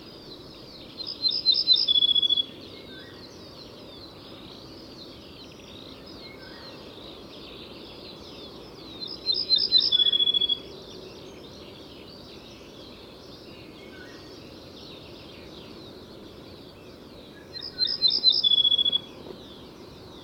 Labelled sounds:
Ortolan Bunting (Emberiza hortulana)
- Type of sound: song